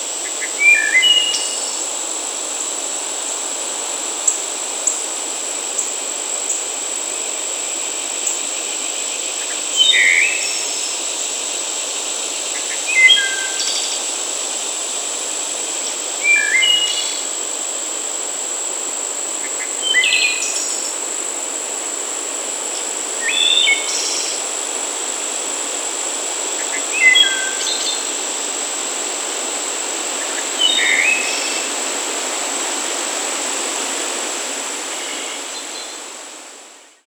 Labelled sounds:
Wood Thrush (Hylocichla mustelina)
- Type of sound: song